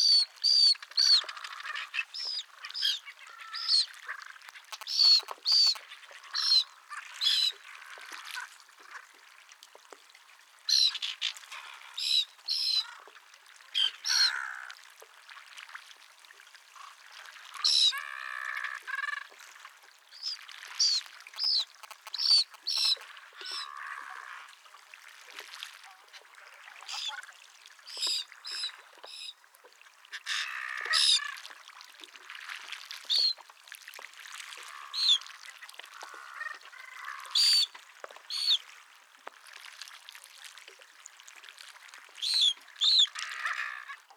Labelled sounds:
Black-naped Tern (Sterna sumatrana)
- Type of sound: call
- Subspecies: sumatrana
- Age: juvenile
- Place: Near Crooked Island, northeastern waters, Hong Kong, China
- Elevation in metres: 0
- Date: 2021-08-24 07:00
- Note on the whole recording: Part of mixed post-breeding flock of Black-naped, Roseate and Bridled Terns. Normalised, 24dB at 1kHz